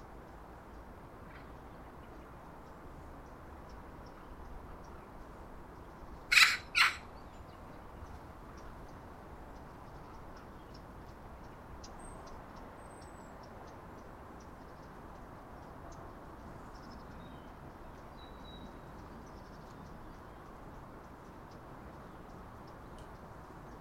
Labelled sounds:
Eurasian Magpie (Pica pica)
- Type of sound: call